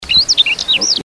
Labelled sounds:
African Stonechat (Saxicola torquatus)
- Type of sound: song
- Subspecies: salax
- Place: Mount Oku, Bamenda Highlands, Cameroon
- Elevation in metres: 2200
- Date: 2012-03-05
- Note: Male singing from a lone bush on the climb up to Mt Oku through some bean plantations